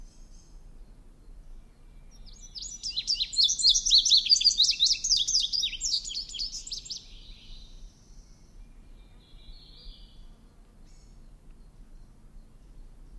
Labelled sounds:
Indigo Bunting (Passerina cyanea)
- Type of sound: song
- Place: Sewanee, Franklin County, Tennessee, United States
- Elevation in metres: 580
- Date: 2007-06-02 18:45